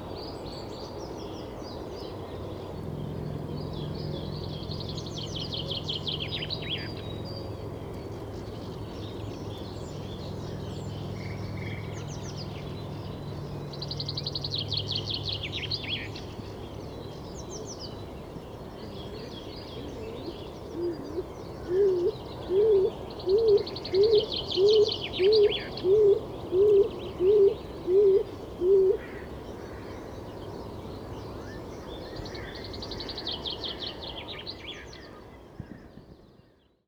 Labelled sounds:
Stock Dove (Columba oenas)
- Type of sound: song